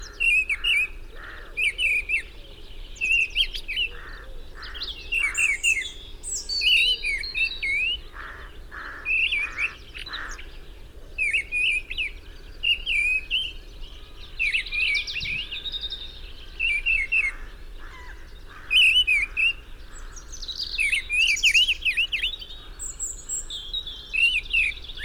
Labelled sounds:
Mistle Thrush (Turdus viscivorus)
- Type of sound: song
- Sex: male
- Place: Ryedale District (near West Lutton), North Yorkshire, England, United Kingdom
- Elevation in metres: 100
- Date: 2012-02-26 07:40
- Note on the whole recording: Mistle thrush soundscape ... not filtered ... parabolic